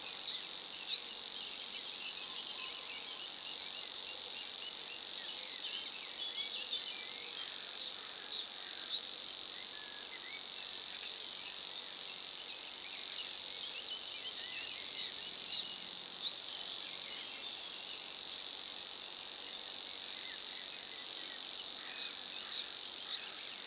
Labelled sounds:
Savi's Warbler (Locustella luscinioides)